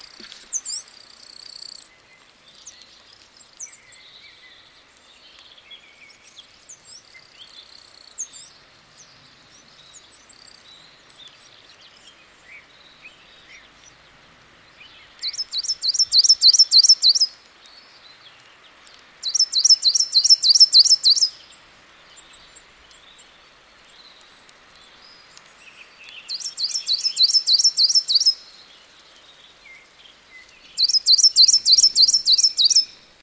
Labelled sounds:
Coal Tit (Periparus ater)
- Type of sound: song
- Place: Aspudden, Sweden
- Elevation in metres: 40
- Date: 2015-04-17 07:00